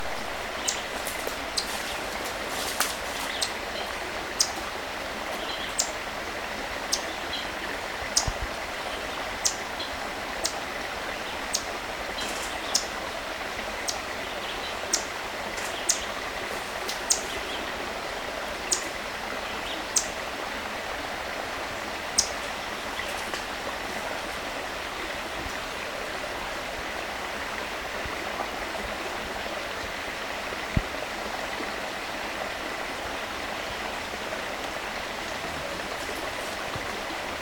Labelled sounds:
Outcrop Sabrewing (Campylopterus calcirupicola)
- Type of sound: call
- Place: Lapa Grande State Park, Montes Claros, Minas Gerais, Brazil
- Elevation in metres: 850
- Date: 2018-11-28 12:30